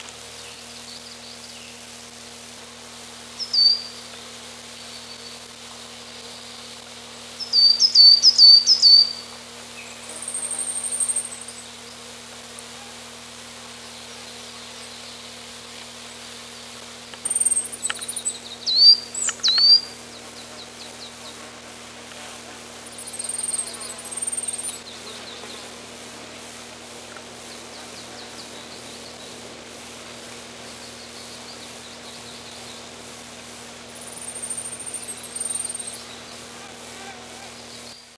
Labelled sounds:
Coal Tit (Periparus ater)